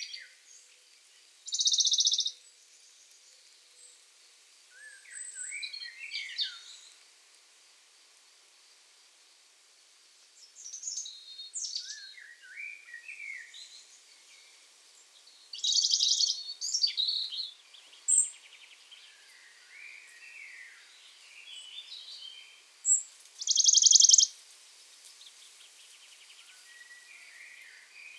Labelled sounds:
Western Bonelli's Warbler (Phylloscopus bonelli)
- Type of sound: song